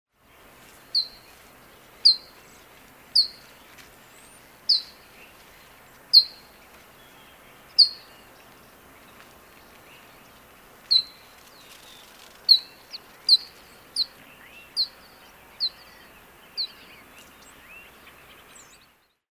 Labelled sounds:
Abert's Towhee (Melozone aberti)
- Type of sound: call
- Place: Cattle Call Park, Brawley, Imperial County, California, United States
- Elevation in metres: -50
- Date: 2018-01-30 06:57
- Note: flight at the end